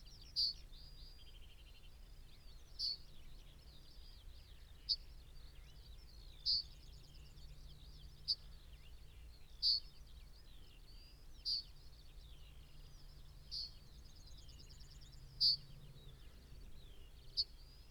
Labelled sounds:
Yellowhammer (Emberiza citrinella)
- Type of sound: call